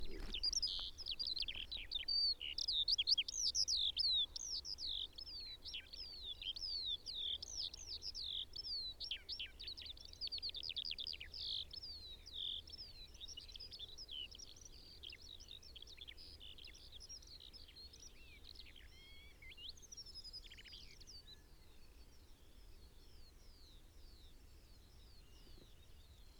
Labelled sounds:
Eurasian Skylark (Alauda arvensis)
- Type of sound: song
- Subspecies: arvensis
- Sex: male
- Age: adult
- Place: Ryedale District, (near West Lutton), North Yorkshire, England, United Kingdom
- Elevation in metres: 90
- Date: 2021-06-28 06:22
- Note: Skylark song ... dpa 4060s in parabolic to MixPre3 ... not edited ... background noise ... descent